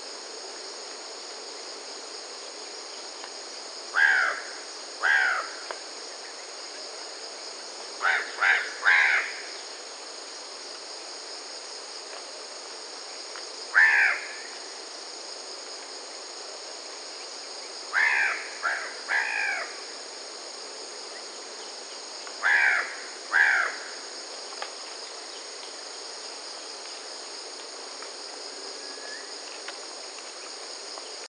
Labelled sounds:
Small Crow (Corvus samarensis)
- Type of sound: call